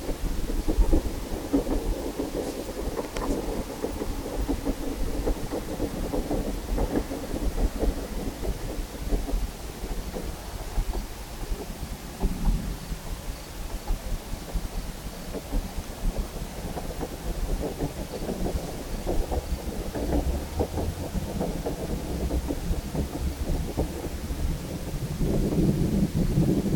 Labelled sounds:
Common Quail (Coturnix coturnix)